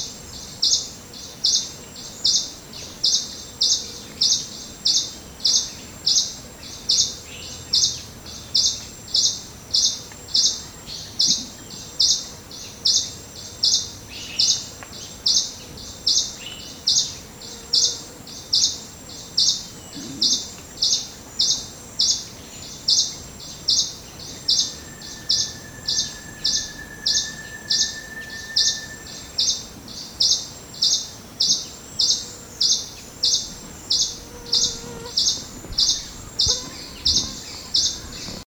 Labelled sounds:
Long-billed Hermit (Phaethornis longirostris)
- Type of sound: song